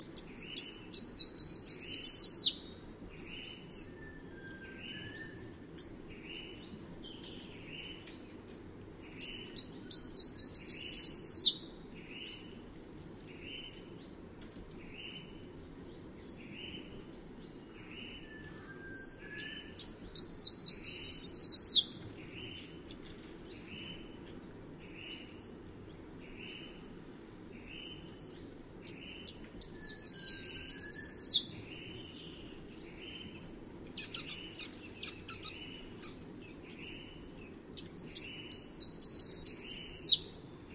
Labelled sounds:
Black-crested Warbler (Myiothlypis nigrocristata)
- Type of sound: song
- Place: Reserva Rio Blanco, Aguas de Manizales, Manizales, Colombia
- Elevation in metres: 2600
- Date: 2016-11-23 17:30